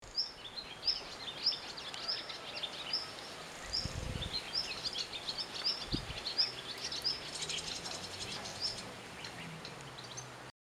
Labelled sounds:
Black Redstart (Phoenicurus ochruros)
- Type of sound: alarm call
- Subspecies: gibraltariensis
- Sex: female
- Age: adult
- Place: Toky, Pidvolochys'kyi district, Ternopil's'ka oblast, Ukraine
- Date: 2021-06-04 13:13